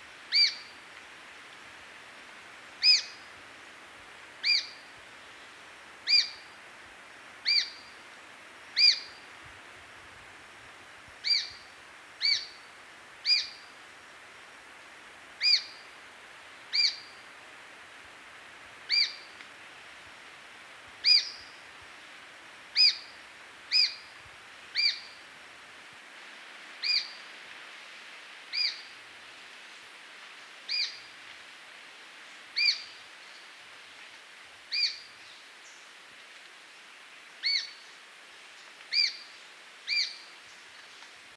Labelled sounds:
Silvery-flanked Antwren (Myrmotherula luctuosa)
- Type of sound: call